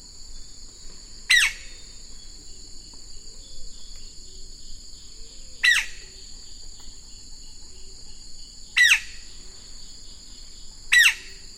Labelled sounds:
White-bellied Woodpecker (Dryocopus javensis)
- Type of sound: call